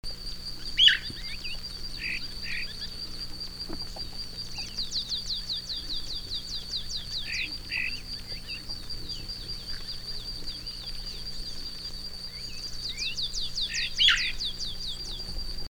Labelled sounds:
Highland Elaenia (Elaenia obscura)
- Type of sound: ST2 call
- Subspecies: sordida
- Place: Parque Nacional da Serra da Canastra, São Roque de Minas, Minas Gerais, Brazil
- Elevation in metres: 1500
- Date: 2002-10-30 06:19
- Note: Upper park - gallery scrub in cerrado